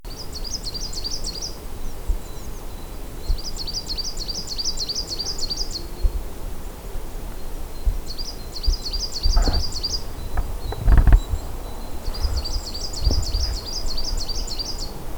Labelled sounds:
Coal Tit (Periparus ater)
- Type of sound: song
- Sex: male
- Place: Uppsala, Uppsala län, Sweden
- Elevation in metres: 50
- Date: 2020-02-28 13:00
- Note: Recording normalized